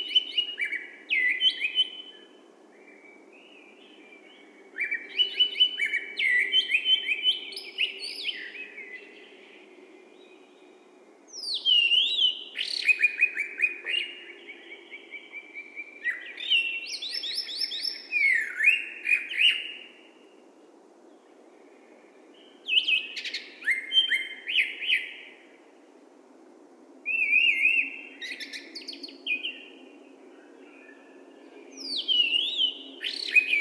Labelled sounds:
Chinese Blackbird (Turdus mandarinus)
- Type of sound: dawn song